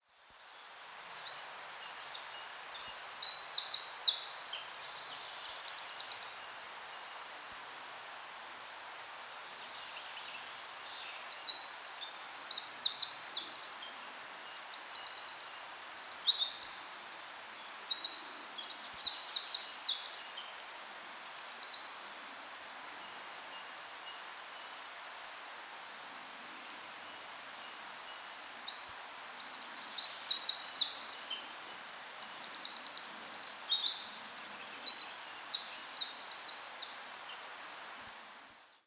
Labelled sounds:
Eurasian Wren (Troglodytes troglodytes)
- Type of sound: song
- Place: Gmina Suszec, pszczyński, śląskie, Poland
- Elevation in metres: 260
- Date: 2019-03-10 10:30
- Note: Mixed forest, high pass filter 1800 Hz, low pass filter 9500 Hz, ZOOM H1